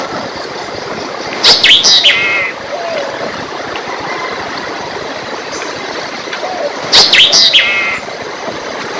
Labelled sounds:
San Andres Vireo (Vireo caribaeus)
- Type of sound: song
- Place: San Andres Island, Colombia
- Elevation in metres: 0
- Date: 2004-07-12